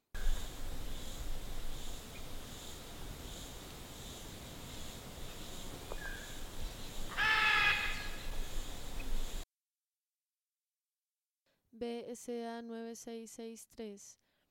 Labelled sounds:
Military Macaw (Ara militaris)
- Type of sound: song
- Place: Ecoparque Los Besotes, Valledupar, Cesar, Colombia
- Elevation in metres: 500
- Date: 2002-07-11